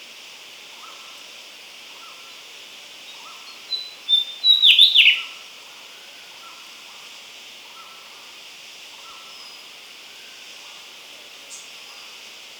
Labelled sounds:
Grey-bellied Tesia (Tesia cyaniventer)
- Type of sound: song
- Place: Lạc Dương (near Thành phố Đà Lạt), Lạc Dương, Lâm Đồng, Vietnam
- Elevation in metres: 1900
- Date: 2018-03-29 10:30
- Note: One bird close to ground along summit trail through broadleaf forest below 2000m